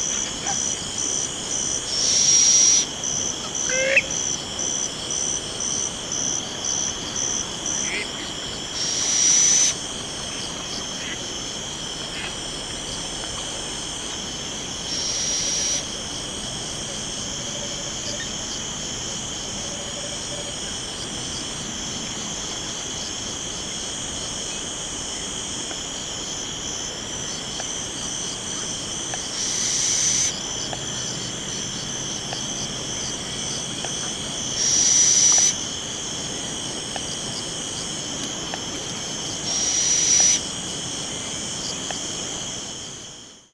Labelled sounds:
Little Owl (Athene noctua)
- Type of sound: begging call